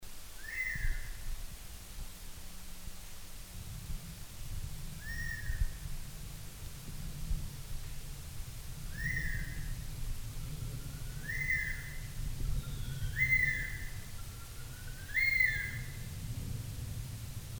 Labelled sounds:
Black Hawk-Eagle (Spizaetus tyrannus)
- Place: Sítio do Cervo, Miracatú-SP, Brazil
- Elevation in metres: 50
- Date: 2008-05-01 07:00
- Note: In canopy